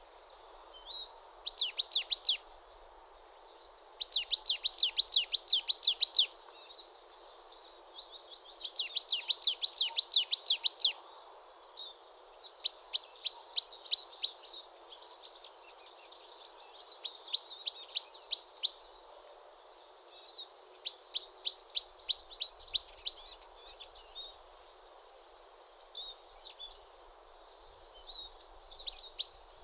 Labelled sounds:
Coal Tit (Periparus ater)